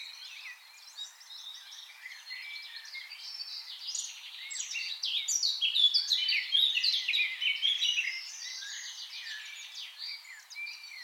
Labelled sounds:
Eurasian Blackcap (Sylvia atricapilla)
- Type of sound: song